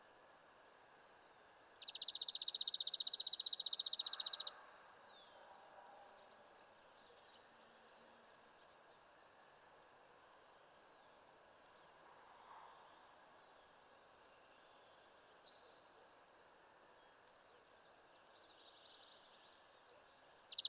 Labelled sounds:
Chipping Sparrow (Spizella passerina)
- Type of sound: song